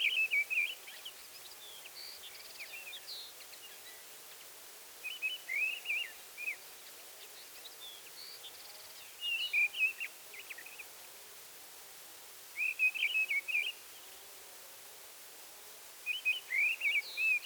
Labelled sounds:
Mistle Thrush (Turdus viscivorus)